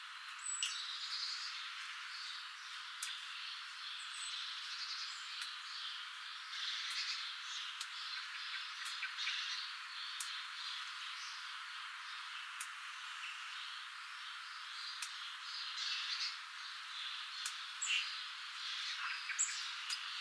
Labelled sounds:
Eurasian Blue Tit (Cyanistes caeruleus)
- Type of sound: 'alarm angry'